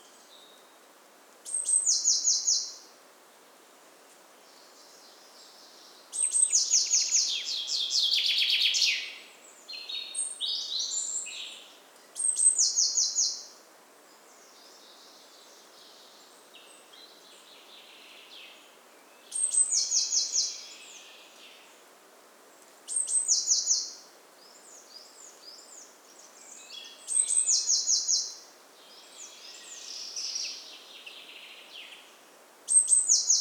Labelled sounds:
Eurasian Blue Tit (Cyanistes caeruleus)
- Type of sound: song